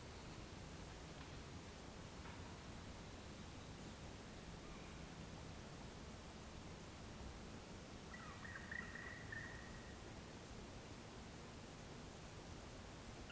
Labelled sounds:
Black Woodpecker (Dryocopus martius)